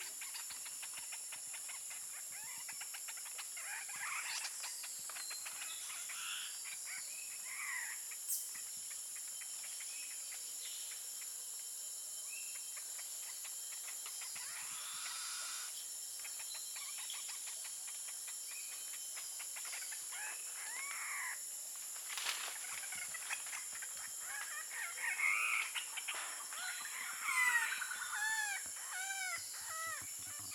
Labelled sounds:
Raffles's Malkoha (Rhinortha chlorophaea)
- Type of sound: call
- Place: Rainforest Discovery Center, Sepilok, Sabah, Borneo, Malaysia
- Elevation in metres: 20
- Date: 2022-09-12 08:37